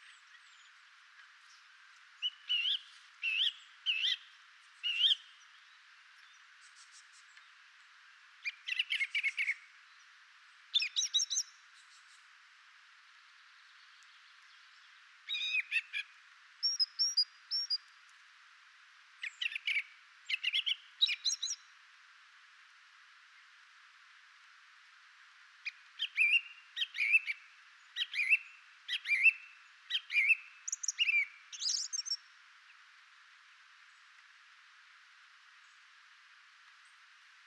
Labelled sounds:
Song Thrush (Turdus philomelos)
- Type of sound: song